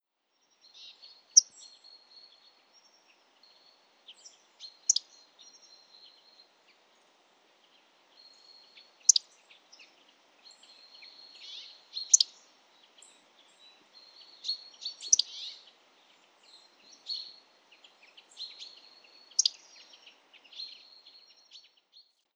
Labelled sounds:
Yellowhammer (Emberiza citrinella)
- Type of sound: call
- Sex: male
- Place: Holmögadd, Västerbottens län, Sweden
- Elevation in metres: 0
- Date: 2022-09-28 08:00